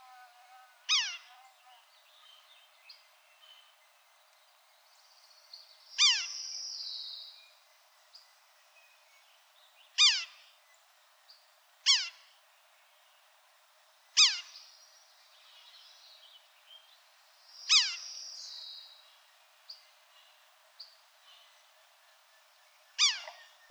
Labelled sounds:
Red-naped Sapsucker (Sphyrapicus nuchalis)
- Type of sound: call